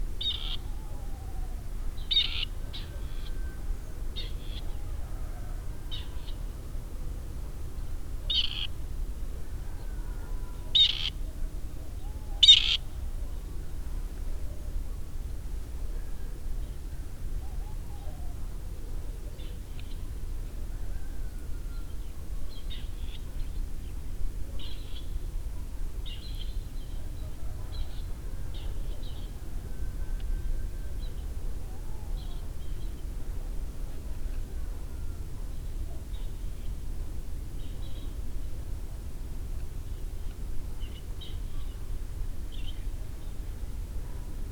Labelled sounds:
Grey Partridge (Perdix perdix)
- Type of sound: call, flight call
- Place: Ryedale District (near Helperthorpe), North Yorkshire, England, United Kingdom
- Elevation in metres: 80
- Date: 2012-01-08 07:11
- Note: Grey partridge calls ... not filtered ... parabolic